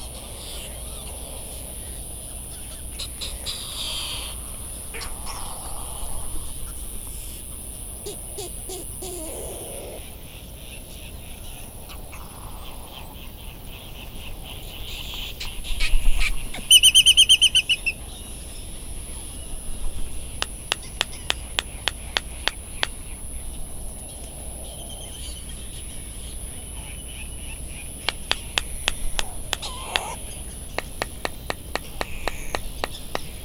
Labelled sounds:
Bonin Petrel (Pterodroma hypoleuca)